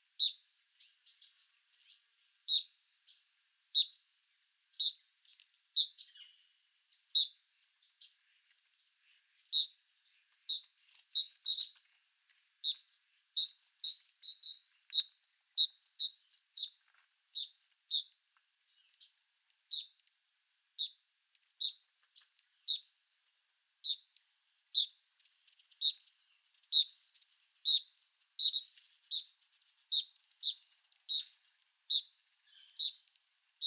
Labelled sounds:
Canyon Wren (Catherpes mexicanus)
- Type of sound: call